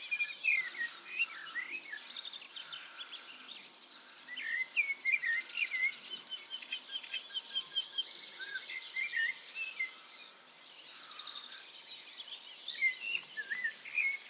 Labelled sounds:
Eurasian Wryneck (Jynx torquilla)
- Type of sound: song